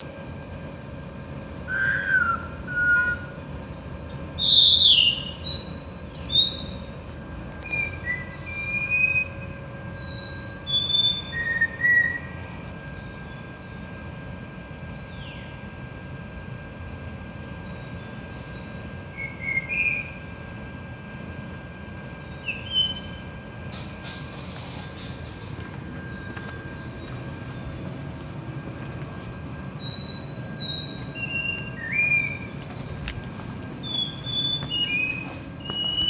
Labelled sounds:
Taiwan Whistling Thrush (Myophonus insularis)
- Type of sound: song
- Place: Visitor Center, Nantou County, Taichung City, Taiwan
- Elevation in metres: 2300
- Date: 2018-06-23 10:50
- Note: Angry mail fighting with its own song. Recorded by Zenfone 4 and RecForge